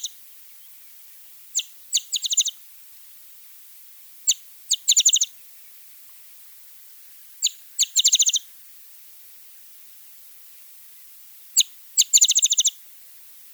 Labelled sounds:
Rufous-winged Sparrow (Peucaea carpalis)